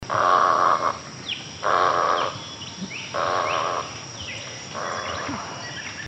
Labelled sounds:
Great Egret (Ardea alba)
- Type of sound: flight call
- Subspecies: modesta
- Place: Tenegang tributary, Lower Kinabatangan River, Sabah, Borneo, Malaysia
- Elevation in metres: 10
- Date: 2014-03-31 07:29